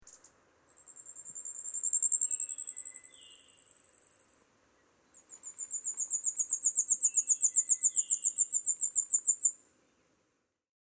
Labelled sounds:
Asian Stubtail (Urosphena squameiceps)
- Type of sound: song
- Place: Kirishima forest, Japan
- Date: 2015-05-24 14:30